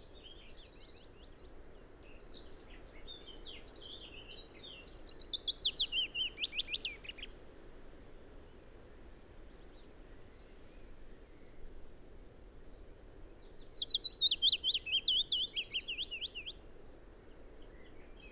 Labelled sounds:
Willow Warbler (Phylloscopus trochilus)
- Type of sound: song